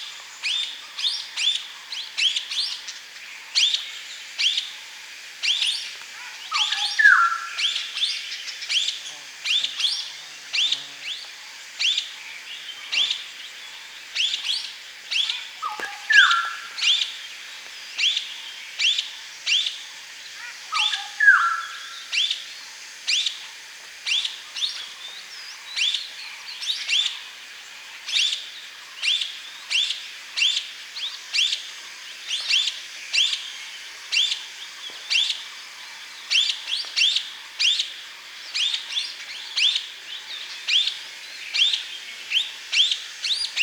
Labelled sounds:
Grey-headed Parakeet (Psittacula finschii)
- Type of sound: song